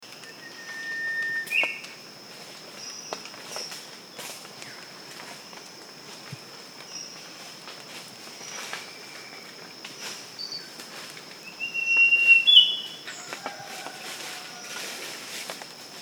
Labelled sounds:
Tanimbar Bush Warbler (Horornis carolinae)
- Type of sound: song
- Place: Tanimbar Islands: Site 1 Yamdena, Maluku, Indonesia
- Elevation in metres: 40
- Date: 2012-08-19 09:00
- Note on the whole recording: In taller trees of a remnant forest patch along a stream - calling from fairly high up at times